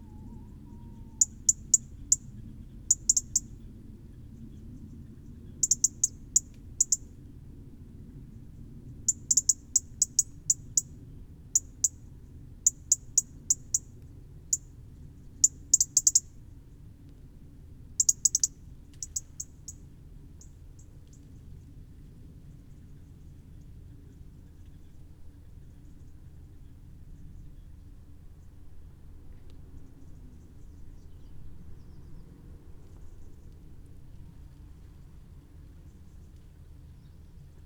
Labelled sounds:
European Robin (Erithacus rubecula)
- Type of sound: call